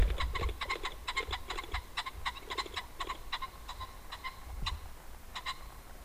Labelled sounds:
Common Pheasant (Phasianus colchicus)
- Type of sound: alarm call
- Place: Gmina Żytno, Powiat radomszczański, województwo łódzkie, Poland
- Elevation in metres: 220
- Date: 2019-11-11 08:30